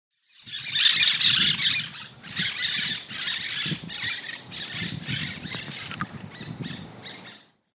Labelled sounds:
Olive-throated Parakeet (Eupsittula nana)
- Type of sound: flight call
- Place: Indura Beach Resort, Honduras
- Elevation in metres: 10
- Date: 2022-09-07 08:30